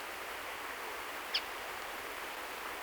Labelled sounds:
Brambling (Fringilla montifringilla)
- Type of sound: nocturnal flight call
- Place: Armorique Natural Regional Park (near Ouessant), Finistère, Bretagne, France
- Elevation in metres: 30
- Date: 2021-11-11 01:00